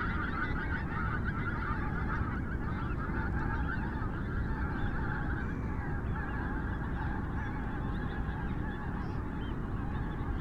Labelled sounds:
Pink-footed Goose (Anser brachyrhynchus)